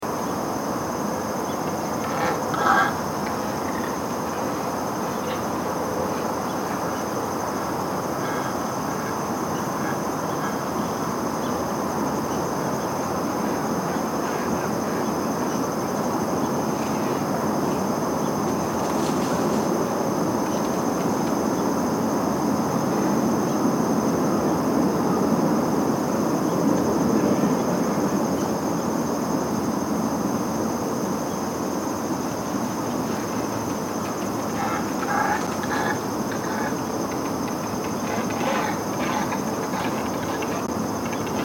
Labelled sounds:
Double-crested Cormorant (Nannopterum auritum)
- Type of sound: call
- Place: Powderhorn Park, Minneapolis, Hennepin, Minnesota, United States
- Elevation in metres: 260
- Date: 2012-08-28 08:00
- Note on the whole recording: There were approximately 8 birds perched in a tree on an island in an urban park lake. Several others were circling and trying to land in this tree, and as each came in for a landing, the birds started calling and bickering. Sometimes the potential lander was repelled by those in the tree and forced to circle around for a new approach